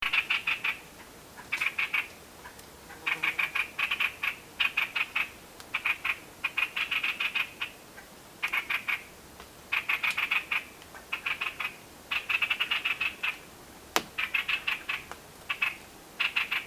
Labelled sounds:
Chestnut-breasted Wren (Cyphorhinus thoracicus)
- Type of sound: song
- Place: Mesenia Santa Ines, Andes Antioquia, Colombia
- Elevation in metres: 2600
- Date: 2014-06-28 06:00